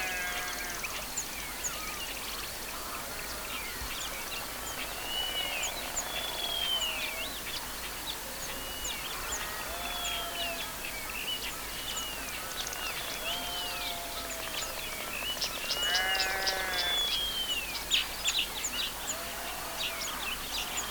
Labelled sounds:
Cape Clapper Lark (Mirafra apiata)